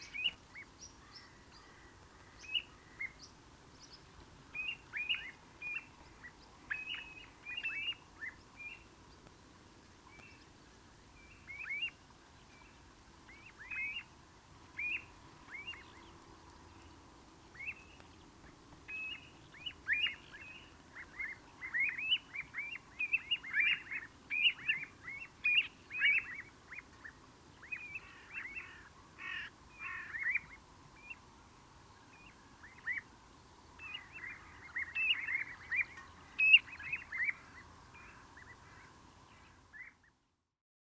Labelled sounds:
Common Ringed Plover (Charadrius hiaticula)
- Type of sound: call